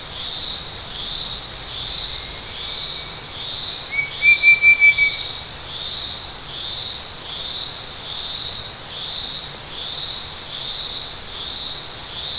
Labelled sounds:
Rufous-capped Babbler (Cyanoderma ruficeps)
- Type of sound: song
- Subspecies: davidi
- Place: Jiuliushan NR, Jiangxi, China
- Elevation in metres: 400
- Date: 2017-05-02 16:30
- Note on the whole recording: Longer cut of the same individual as in XC380507